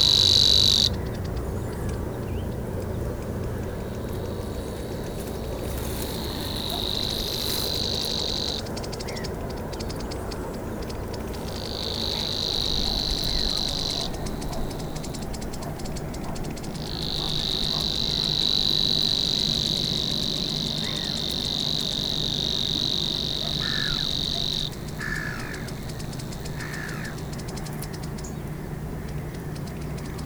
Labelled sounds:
Savi's Warbler (Locustella luscinioides)
- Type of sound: song